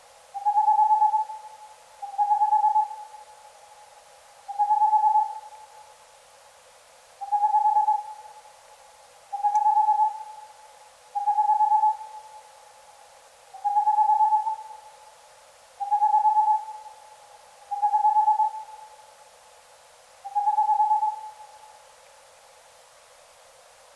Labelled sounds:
Boreal Owl (Aegolius funereus)
- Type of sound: song
- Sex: male
- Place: Gmina Radków (near Kudowa-Zdrój), kłodzki, Województwo dolnośląskie, Poland
- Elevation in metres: 700
- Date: 2019-04-08 05:10